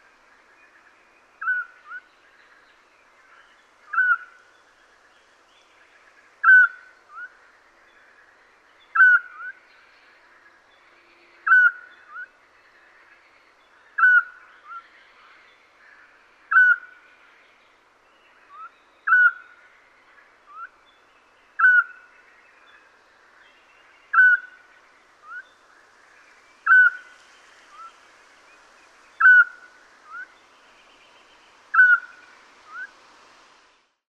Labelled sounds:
Eurasian Scops Owl (Otus scops)
- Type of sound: song